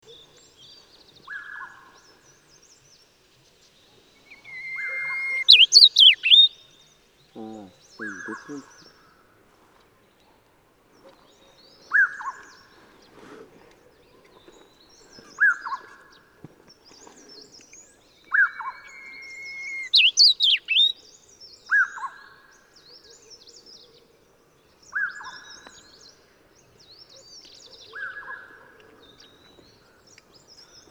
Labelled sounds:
Brown-flanked Bush Warbler (Horornis fortipes)
- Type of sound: song
- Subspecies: pallidus
- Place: Devalsari, Uttarakhand, India
- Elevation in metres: 1600
- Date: 2018-03-17 07:30